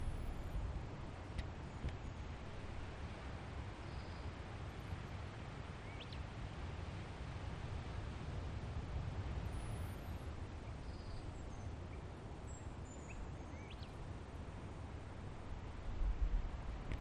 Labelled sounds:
Fire-eyed Diucon (Pyrope pyrope)
- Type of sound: song
- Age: adult
- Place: El Quisco Norte, Chile
- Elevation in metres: 1
- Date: 2021-07-26 11:30
- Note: 40 meters to the sea